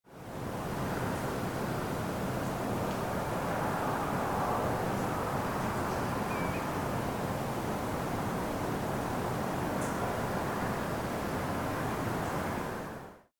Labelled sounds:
Common Ringed Plover (Charadrius hiaticula)
- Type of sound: flight call, nocturnal flight call
- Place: Pihlajamäki, Helsinki, Uusimaa, Finland
- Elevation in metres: 40
- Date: 2018-09-07 02:03